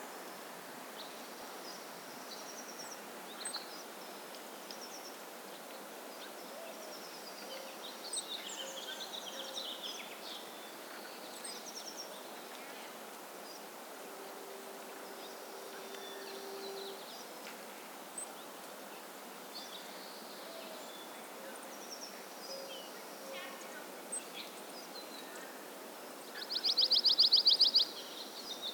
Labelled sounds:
Dark-eyed Junco (Junco hyemalis)
- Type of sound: song